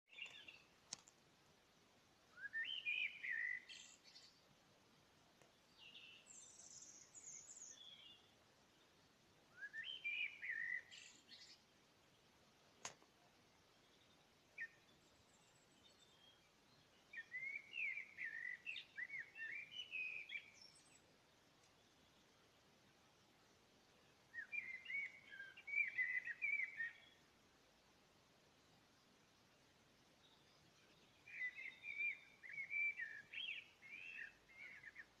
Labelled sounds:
Common Blackbird (Turdus merula)
- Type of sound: song
- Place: Saint-Quay-Portrieux, Côtes-d'Armor, Bretagne, France
- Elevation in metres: 40
- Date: 2017-04-28 18:30
- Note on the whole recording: (aussi) Rougegorge familier (Erithacus rubecula) · song